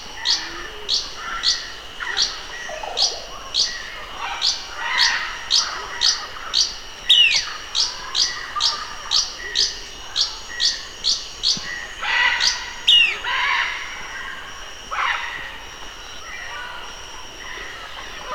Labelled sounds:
Rufous-bellied Antwren (Isleria guttata)
- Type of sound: call